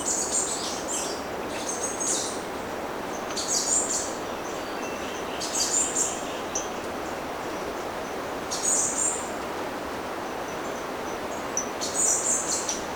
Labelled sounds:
Ochre-breasted Tanager (Chlorothraupis stolzmanni)